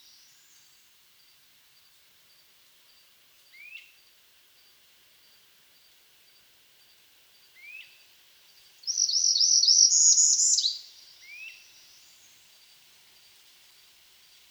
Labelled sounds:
Northern Parula (Setophaga americana)
- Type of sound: song